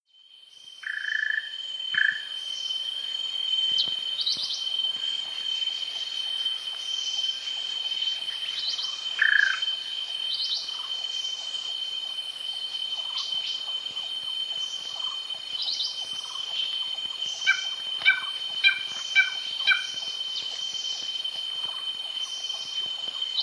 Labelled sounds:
Greater Racket-tailed Drongo (Dicrurus paradiseus)
- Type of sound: song
- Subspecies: hypoballus
- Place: Taman Negara National Park, Malaysia
- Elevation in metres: 110
- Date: 1988-02-21 09:30